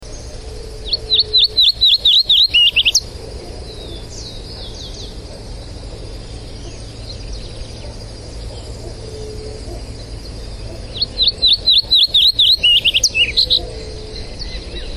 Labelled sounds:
Southern Yellowthroat (Geothlypis velata)
- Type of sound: song
- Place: Arenitas Blancas, Salto, Uruguay
- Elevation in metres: 14
- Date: 2010-11-13